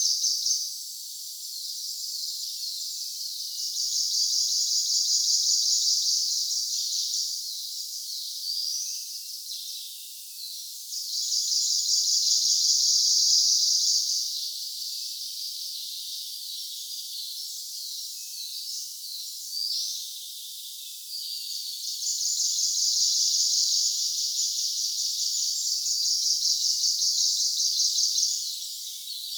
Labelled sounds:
Chapin's Apalis (Apalis chapini)
- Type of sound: song